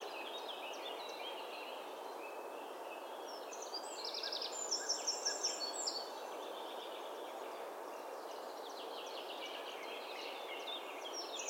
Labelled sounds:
Eurasian Wren (Troglodytes troglodytes)
- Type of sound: song
- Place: Siebentischwald, Augsburg, Bavarian Swabia, Bavaria, Germany
- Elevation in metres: 500
- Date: 2014-06-06 08:30